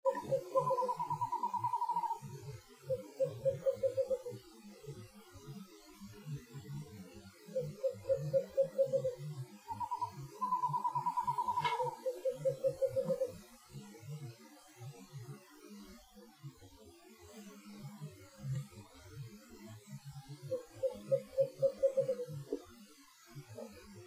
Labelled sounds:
Western Screech Owl (Megascops kennicottii)
- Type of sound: call
- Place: Cedar Crest, Bernalillo County, New Mexico, United States
- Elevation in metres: 2200
- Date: 2015-12-12 22:20
- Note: Heard this pair calling back and forth outside the window